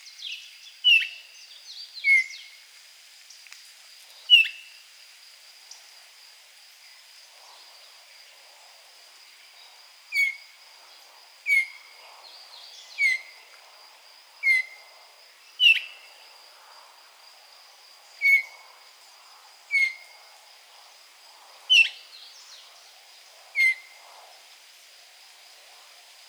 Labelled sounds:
Baltimore Oriole (Icterus galbula)
- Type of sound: call